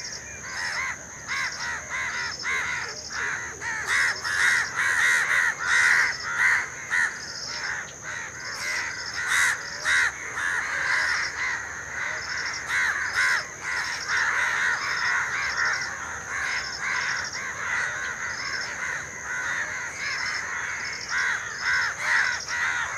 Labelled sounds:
House Crow (Corvus splendens)
- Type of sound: flight call